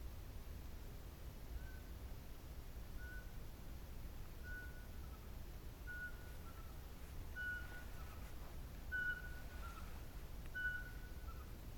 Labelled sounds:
Eurasian Pygmy Owl (Glaucidium passerinum)
- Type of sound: song
- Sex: male
- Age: adult
- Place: Lower Saxony, Germany
- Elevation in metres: 60
- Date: 2021-02-23 18:15
- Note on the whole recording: No audacity processing, one complete serie of pygmy owl singing in coniferous forest. Sunset was around 17.30h, the owl sings during dusk and approaching darkness. Bright sky, very few and thin clouds, absolutely no wind, around 14° C